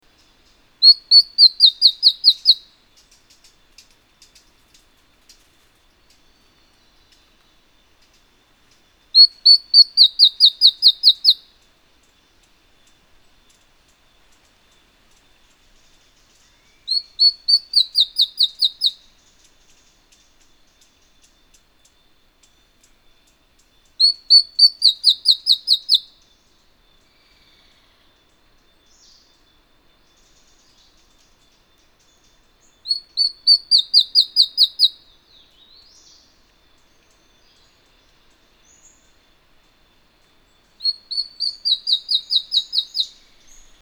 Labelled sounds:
Dull-mantled Antbird (Sipia laemosticta)
- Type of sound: song
- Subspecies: laemosticta
- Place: Las Heliconias Lodge, Volcan Tenorio, Alajuela, Costa Rica
- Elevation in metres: 800
- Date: 2011-02-22 07:15